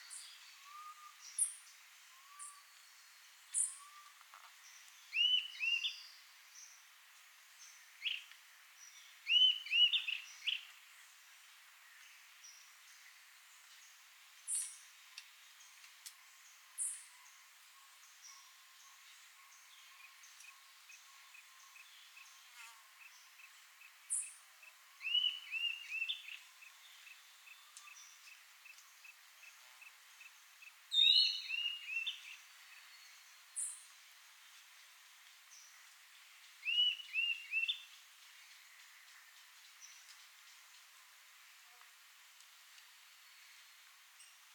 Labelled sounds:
Yungas Tyrannulet (Phyllomyias weedeni)